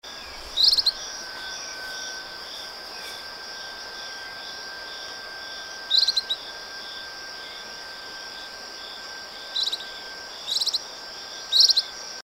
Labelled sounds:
Tropical Pewee (Contopus cinereus)
- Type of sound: call
- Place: Finca Las Nubes, Guatemala
- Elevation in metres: 1200
- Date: 2013-03-06 17:30